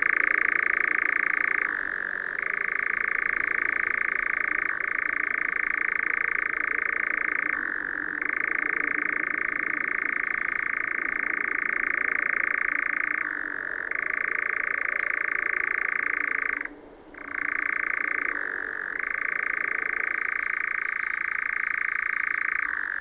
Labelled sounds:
European Nightjar (Caprimulgus europaeus)
- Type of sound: song